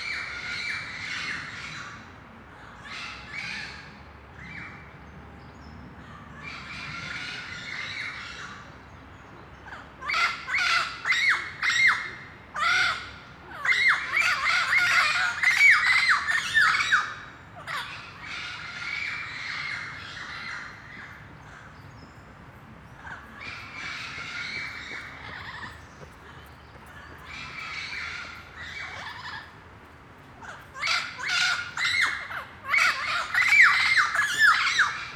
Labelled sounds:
Yellow-headed Amazon (Amazona oratrix)
- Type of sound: call